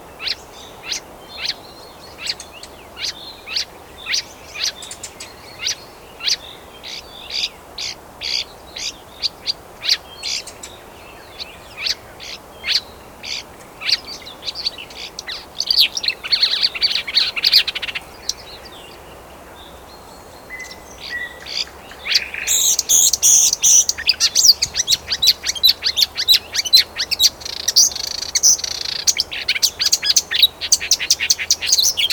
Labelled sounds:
Marsh Warbler (Acrocephalus palustris)
- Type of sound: song